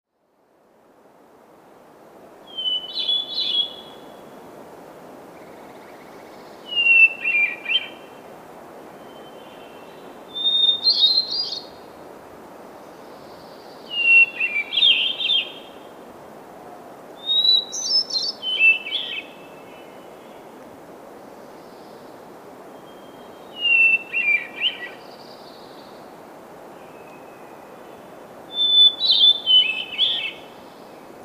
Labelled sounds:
Hermit Thrush (Catharus guttatus)
- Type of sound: song
- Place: Alta Trail, Sequoia NP, California, United States
- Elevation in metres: 2036
- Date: 2010-07-02 11:00